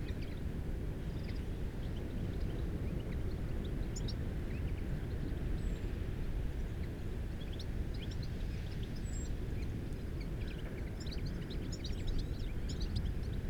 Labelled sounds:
European Goldfinch (Carduelis carduelis)